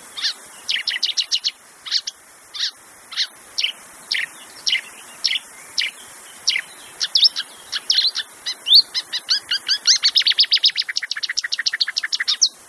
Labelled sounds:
Marsh Warbler (Acrocephalus palustris)
- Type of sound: song